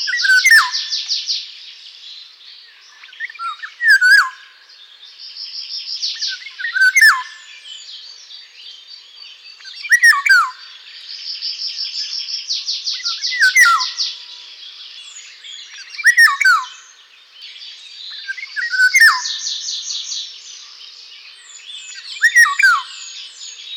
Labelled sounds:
Eurasian Golden Oriole (Oriolus oriolus)
- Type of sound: song